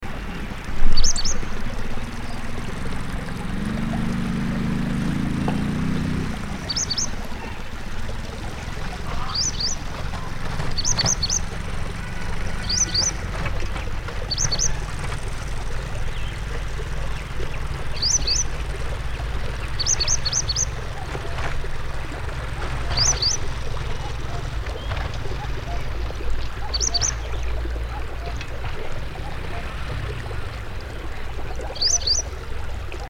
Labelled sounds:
White Wagtail (Motacilla alba)
- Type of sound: call
- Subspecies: leucopsis
- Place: Yang County, Shaanxi, China
- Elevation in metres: 1000
- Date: 2012-05-25 07:30
- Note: Sometimes referred to as Amur Wagtail. Altitude is a guess